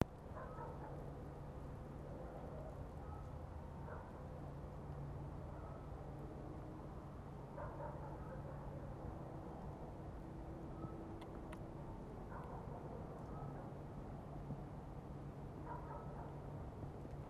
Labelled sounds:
Eurasian Scops Owl (Otus scops)
- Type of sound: song
- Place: Mykolaiv, Mykolaivs'kyi district, L'vivs'ka oblast, Ukraine
- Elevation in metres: 280
- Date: 2023-04-24 23:00